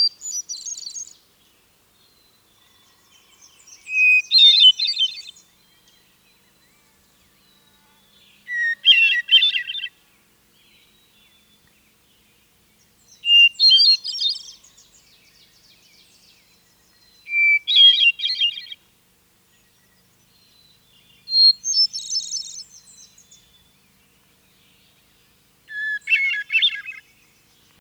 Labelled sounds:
Hermit Thrush (Catharus guttatus)
- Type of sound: song